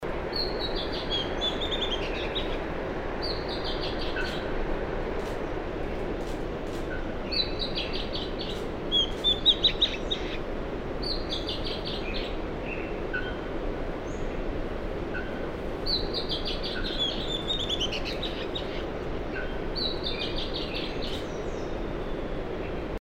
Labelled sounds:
Bertoni's Antbird (Drymophila rubricollis)
- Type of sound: female song, song
- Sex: male
- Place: Rio de Janeiro; Serra do Orgaos NP, Brazil
- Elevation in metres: 1000
- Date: 2008-11-12 07:20